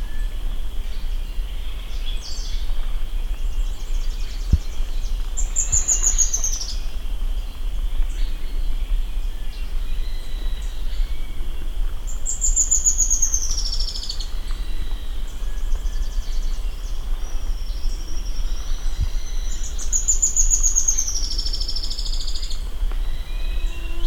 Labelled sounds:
Ash-browed Spinetail (Cranioleuca curtata)
- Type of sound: song